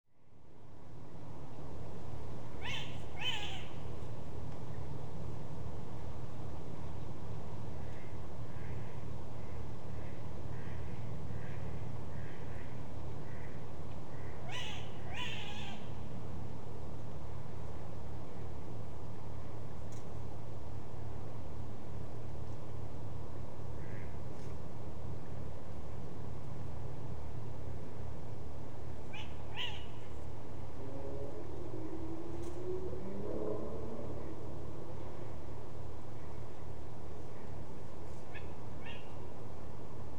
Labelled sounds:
Long-eared Owl (Asio otus)
- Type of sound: alarm call, call, flight call
- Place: Locarno, Locarno, Ticino, Switzerland
- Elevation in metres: 190
- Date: 2018-11-17 19:21
- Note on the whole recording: Unusual (?) call or alarm call. Passive recording